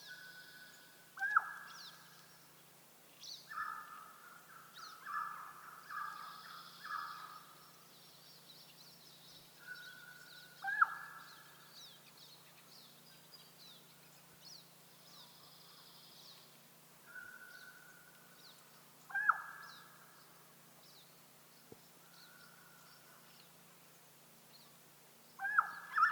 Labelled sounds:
Mountain Quail (Oreortyx pictus)